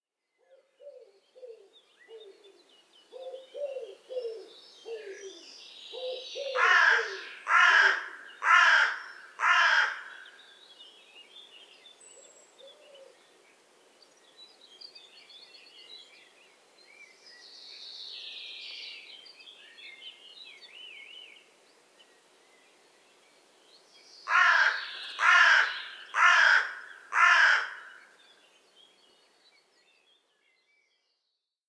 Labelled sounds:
Carrion Crow (Corvus corone)
- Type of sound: call, song
- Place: Essen-Werden, Ruhrgebiet, Nordrhein-Westfalen, Germany
- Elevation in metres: 90
- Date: 2015-06-20 07:43